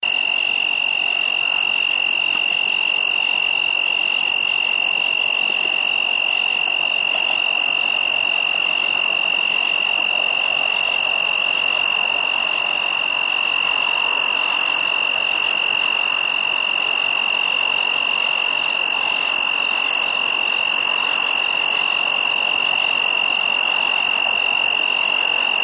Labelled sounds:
Broad-winged Tree Cricket (Oecanthus latipennis)
- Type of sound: calling song
- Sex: male
- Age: adult
- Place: Yard, Croton, New York, United States
- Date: 2013-09-10 21:45
- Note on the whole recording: Another recording of Broad-winged Tree Cricket (Oecanthus lattipennis). Presumably one of the same males as in the other recording, recorded at a slightly higher temperature